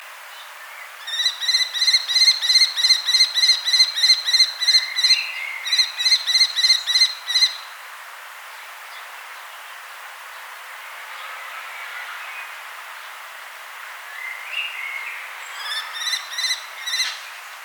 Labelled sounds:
Common Kestrel (Falco tinnunculus)
- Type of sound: begging call
- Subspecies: tinnunculus
- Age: juvenile
- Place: Baden-Württemberg (near Laudenbach), Karlsruhe, Baden-Württemberg, Germany
- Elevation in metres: 100
- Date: 2017-06-10 15:00
- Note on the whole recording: begging call of a juvenile